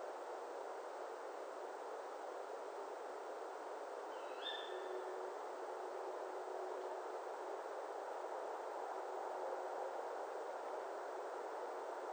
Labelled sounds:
Tawny Owl (Strix aluco)
- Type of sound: call